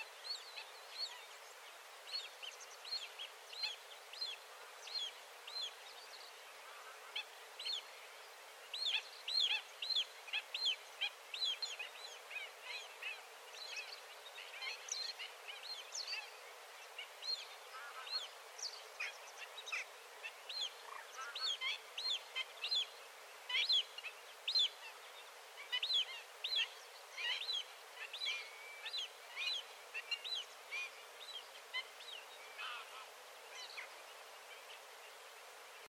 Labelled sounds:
Black-winged Stilt (Himantopus himantopus)
- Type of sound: flight call